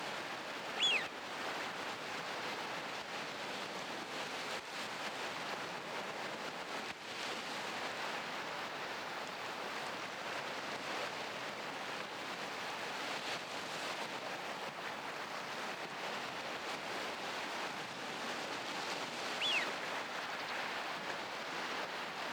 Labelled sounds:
Eurasian Wigeon (Mareca penelope)
- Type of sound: call
- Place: Rheindelta: Neuer Rhein Mündung, Hard, Vorarlberg, Austria
- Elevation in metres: 400
- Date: 2021-03-12 11:10
- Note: ~ 13 birds on water, very windy